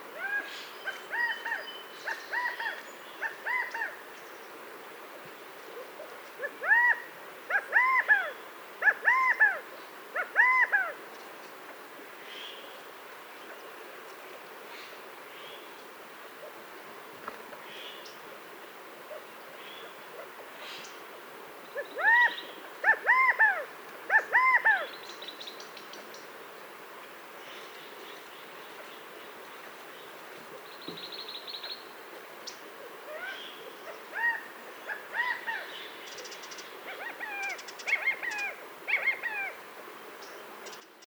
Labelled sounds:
California Quail (Callipepla californica)
- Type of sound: call